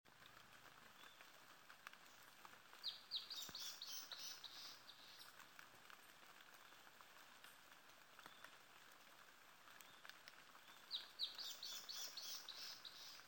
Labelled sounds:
Streak-headed Antbird (Drymophila striaticeps)
- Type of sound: song
- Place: Bellavista Cloud Forest Reserve, Ecuador
- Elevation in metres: 2200
- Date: 2020-10-04 17:14